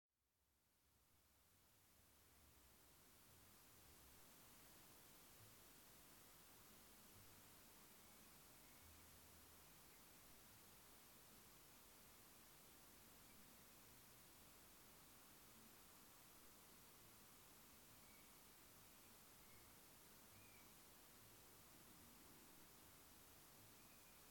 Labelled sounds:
European Golden Plover (Pluvialis apricaria)
- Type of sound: nocturnal flight call
- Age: adult
- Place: Rùm, Highland Council, Scotland, United Kingdom
- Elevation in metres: 10
- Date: 2023-04-07 22:30